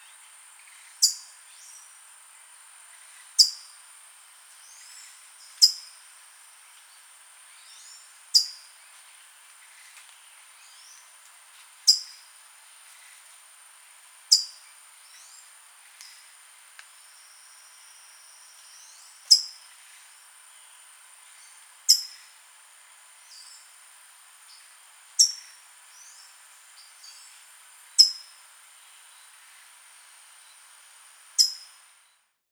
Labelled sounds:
Masked Crimson Tanager (Ramphocelus nigrogularis)
- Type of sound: call
- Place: Sani Lodge, Sucumbíos, Ecuador
- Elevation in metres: 240
- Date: 2019-05-08 14:00